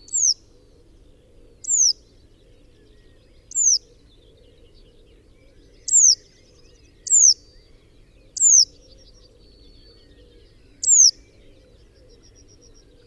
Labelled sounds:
Western Yellow Wagtail (Motacilla flava)